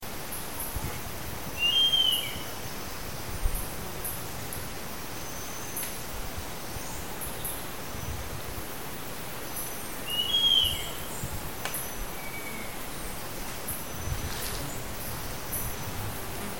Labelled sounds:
Scaled Fruiteater (Ampelioides tschudii)
- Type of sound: call
- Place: San Francisco - Montaña entre Mashpi - Pachijal 0°6'42.66''N 78°54'9.85''O, Ecuador
- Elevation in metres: 800
- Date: 2012-07-06 11:00
- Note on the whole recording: Previously posted has mistery bird. Identified by Dan Lane